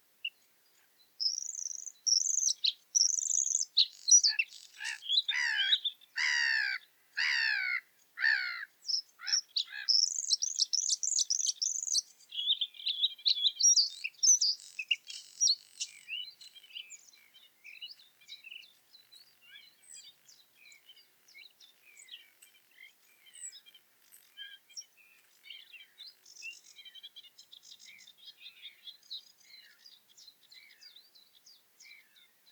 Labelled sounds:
Bluethroat (Luscinia svecica)
- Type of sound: song